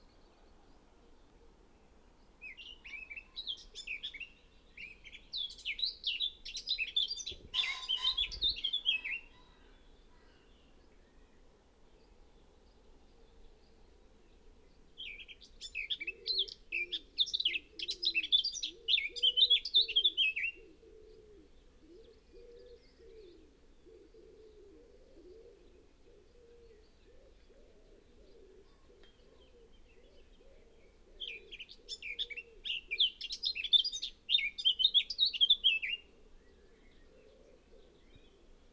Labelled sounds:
Eurasian Blackcap (Sylvia atricapilla)
- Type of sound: song